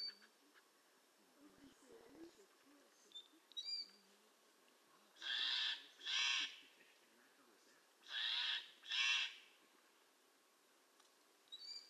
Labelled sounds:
Steller's Jay (Cyanocitta stelleri)
- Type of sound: call